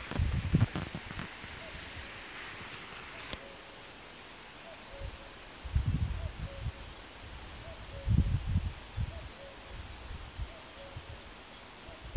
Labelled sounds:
River Warbler (Locustella fluviatilis)
- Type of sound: song